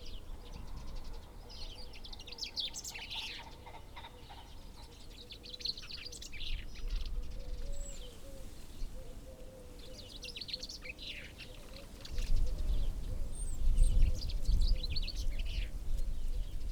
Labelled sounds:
Common Chaffinch (Fringilla coelebs)